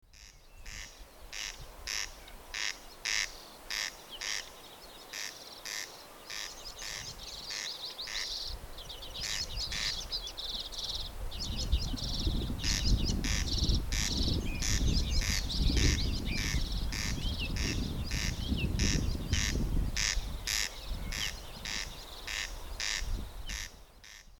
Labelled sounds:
Corn Crake (Crex crex)
- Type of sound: song
- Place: Linicro, Isle of Skye, Scotland, United Kingdom
- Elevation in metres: 50
- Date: 2003-06-13 13:00